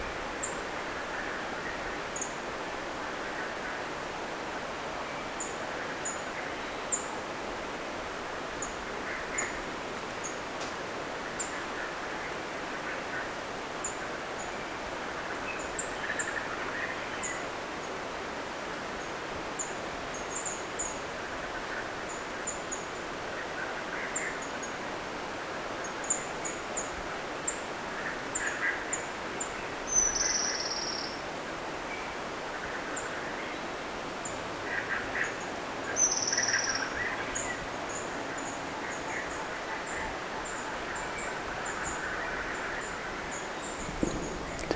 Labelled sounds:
Yellow-throated Woodland Warbler (Phylloscopus ruficapilla)
- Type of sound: call
- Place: Chita Forest, southern Udzungwa Scarp (btw Funo and Suni camps), Tanzania
- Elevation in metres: 1470
- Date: 2019-07-09 09:55